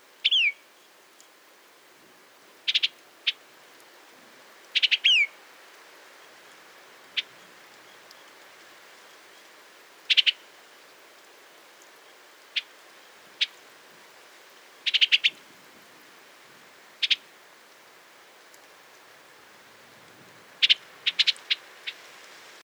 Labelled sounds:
Eastern Bluebird (Sialia sialis)
- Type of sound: call